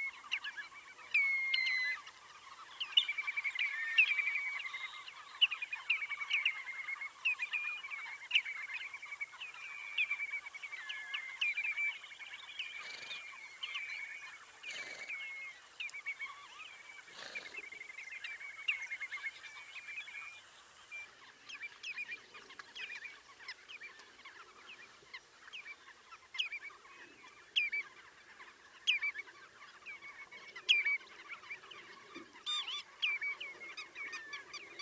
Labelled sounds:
Common Redshank (Tringa totanus)
- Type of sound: call